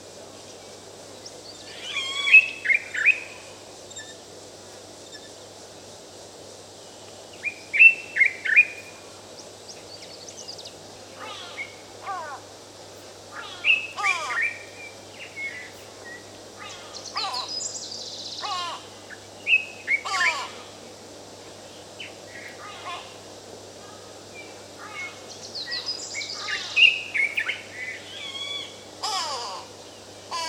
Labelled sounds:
Golden-tailed Woodpecker (Campethera abingoni)
- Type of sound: call